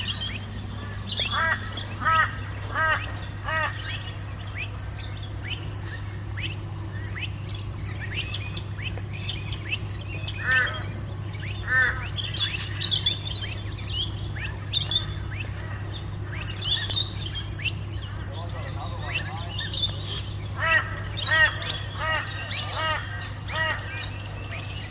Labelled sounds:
Torresian Crow (Corvus orru)
- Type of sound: call
- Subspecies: cecilae
- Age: adult
- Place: Musgrave Roadhouse, Queensland, Australia
- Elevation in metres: 80
- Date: 2014-09-23 05:30
- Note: Calling at the Roadhouse